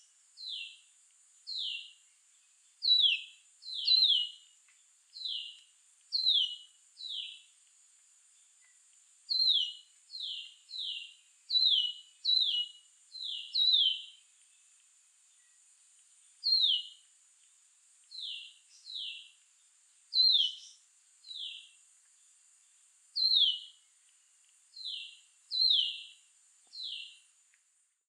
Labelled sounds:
Buff-breasted Babbler (Pellorneum tickelli)
- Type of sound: song